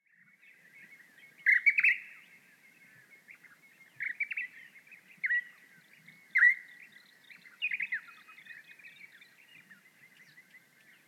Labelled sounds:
Singing Honeyeater (Gavicalis virescens)
- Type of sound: song
- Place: Tibooburra, New South Wales, Australia
- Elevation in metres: 190
- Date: 2016-09-05 05:30